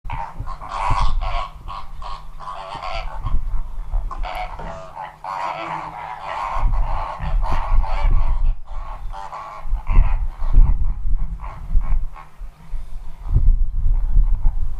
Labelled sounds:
Greater Flamingo (Phoenicopterus roseus)
- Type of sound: call
- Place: dehesa de abajo, puebla del río, sevilla, andalucía, Spain
- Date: 2014-06-25
- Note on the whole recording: A group feeding in the water. A great lake with natural vegetation with a forest with pine trees and olea europaea var. silvestris. Grupo comiendo en un lago. El entorno consiste en un gran lago con vegetación acuática y un bosque de pinos y acebuches